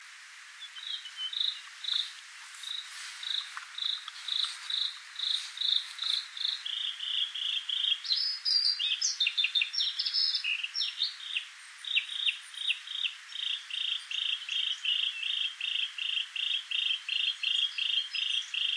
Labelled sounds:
Bluethroat (Luscinia svecica)
- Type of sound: song
- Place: Dividal, Målselv, Troms, Norway
- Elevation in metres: 420
- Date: 2017-06-17 08:00
- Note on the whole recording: EM172 SASS arr. Zoom H5. Imitating Common sandpiper etc